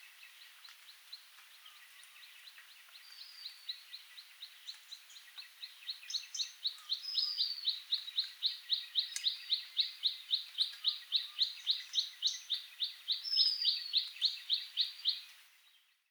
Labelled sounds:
Little Spiderhunter (Arachnothera longirostra)
- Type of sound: song
- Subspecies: sordida
- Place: Pha Ngern valley and viewpoint, Vang Vieng, Vientiane Province, Laos
- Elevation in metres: 500
- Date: 2021-01-07 07:15
- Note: Not seen singing and ID based on comparison with e.g. XC290937 and other recordings